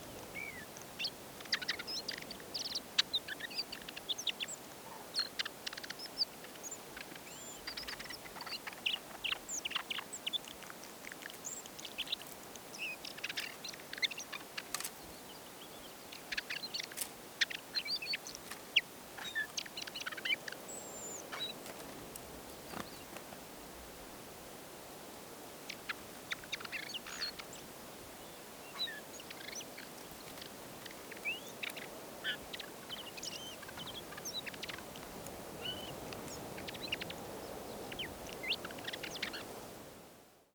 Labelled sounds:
Tristram's Warbler (Curruca deserticola)
- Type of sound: subsong